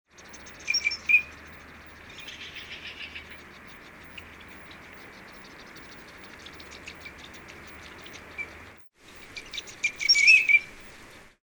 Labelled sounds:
Green-winged Teal (Anas carolinensis)
- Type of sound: call, male and female calls
- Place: Juanita Bay Park, King County, WA, United States
- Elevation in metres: 8
- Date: 2010-01-24 9:45